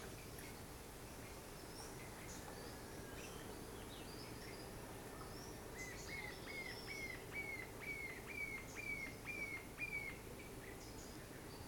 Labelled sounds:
Green-tailed Jacamar (Galbula galbula)
- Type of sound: song
- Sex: male
- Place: Panorama Nature Trail, The Oasis, Upper Takutu-Upper Essequibo, Guyana
- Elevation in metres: 160
- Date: 2013-02-01 06:16
- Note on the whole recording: Distance to mic. 12m. Three song phrases (after playback of song) of which the middle one is the most developed. Thorn forest on rocky hill at fringe of Rupununi savannah